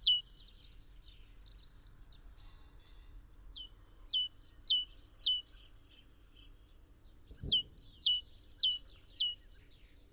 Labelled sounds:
Great Tit (Parus major)
- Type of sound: song